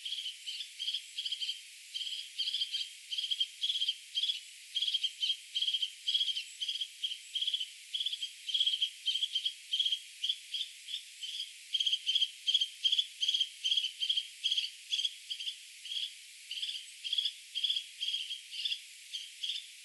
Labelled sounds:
European Crested Tit (Lophophanes cristatus)
- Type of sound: alarm call